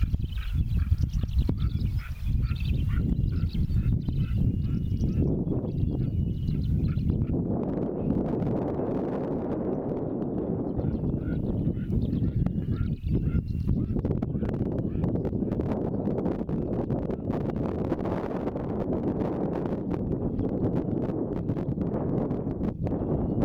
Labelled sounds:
Melodious Lark (Mirafra cheniana)
- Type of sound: call